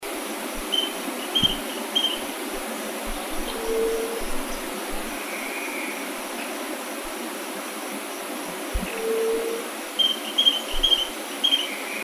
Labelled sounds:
Hangnest Tody-Tyrant (Hemitriccus nidipendulus)
- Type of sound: song
- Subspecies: paulistus
- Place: RPPN Solo Sagrado, São Paulo - SP, Brazil
- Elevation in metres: 800
- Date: 2010-09-22 09:00
- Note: FNJV 30326